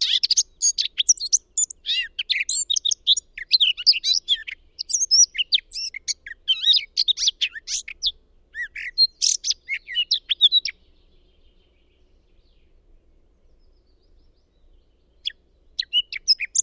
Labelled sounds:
Eurasian Blackcap (Sylvia atricapilla)
- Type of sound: song